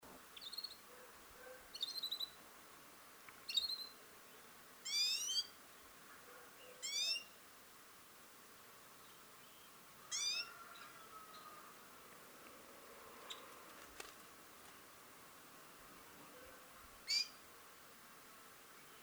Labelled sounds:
Atlantic Canary (Serinus canaria)
- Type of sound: call
- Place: Caniço, Madeira, Madeira, Portugal
- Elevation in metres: 240
- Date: 2014-08-30 08:00